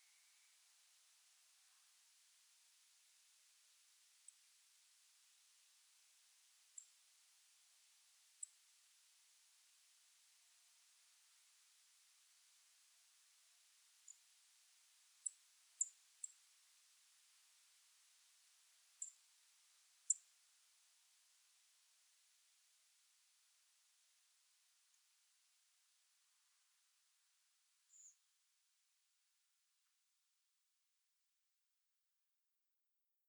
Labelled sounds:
Redwing (Turdus iliacus)
- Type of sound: flight call